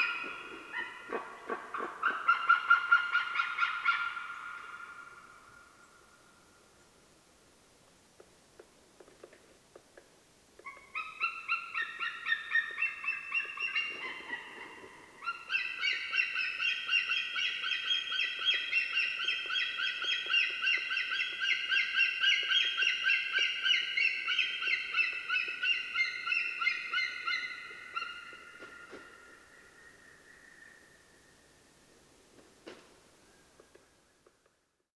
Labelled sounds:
White-tailed Eagle (Haliaeetus albicilla)
- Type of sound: call